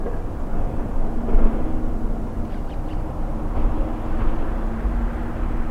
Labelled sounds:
Ring Ouzel (Turdus torquatus)
- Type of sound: nocturnal flight call
- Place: Fléron, Liège, Wallonie, Belgium
- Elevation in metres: 200
- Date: 2022-09-21 23:11